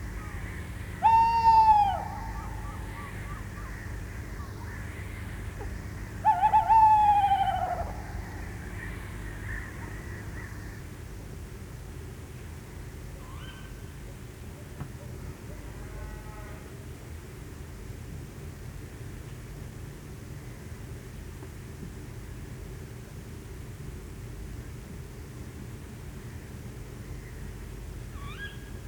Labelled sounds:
Tawny Owl (Strix aluco)